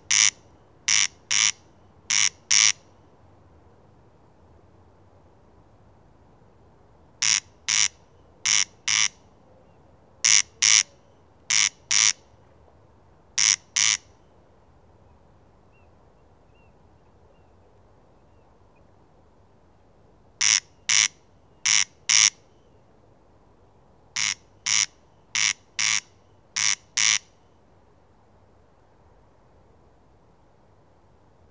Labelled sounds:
Corn Crake (Crex crex)
- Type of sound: song